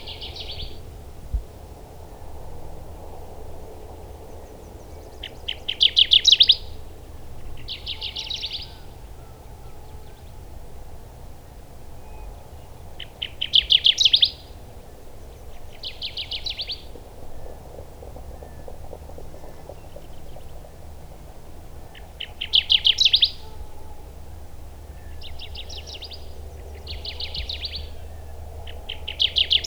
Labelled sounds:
Kirtland's Warbler (Setophaga kirtlandii)
- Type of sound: song